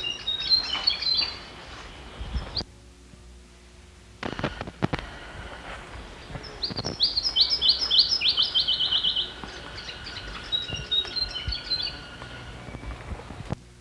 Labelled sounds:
Smoky Robin (Peneothello cryptoleuca)
- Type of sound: song